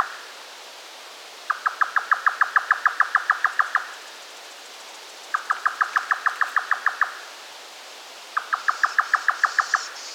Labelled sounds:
Grey Nightjar (Caprimulgus jotaka)
- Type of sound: song